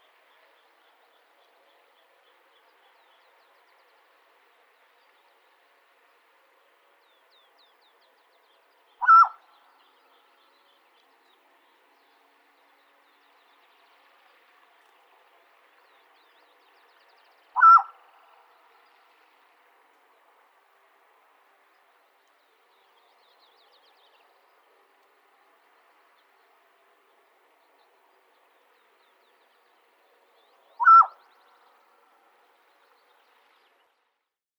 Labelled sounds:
Mountain Quail (Oreortyx pictus)
- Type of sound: song